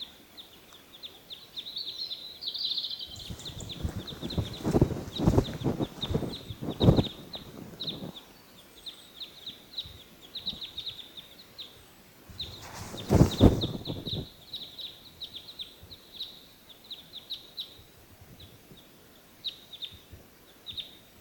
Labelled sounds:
Red Crossbill (Loxia curvirostra)
- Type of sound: flight call
- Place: Great Britain (near Brodie), Moray, Scotland, United Kingdom
- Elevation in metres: 20
- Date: 2020-02-25 11:00